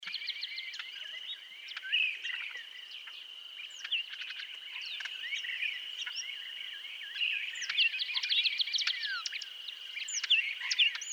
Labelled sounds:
Hooded Oriole (Icterus cucullatus)
- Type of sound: dawn song
- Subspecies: nelsoni
- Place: Portal, Arizona, United States
- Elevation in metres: 1400
- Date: 2015-06-08 04:44
- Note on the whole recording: adult male, all of the first song of the morning, arriving with audible wingbeats that I missed out in the mesquites, departing after this phase to return to the tall trees behind me, where the other was counter-singing, and where it would do most of its dawn song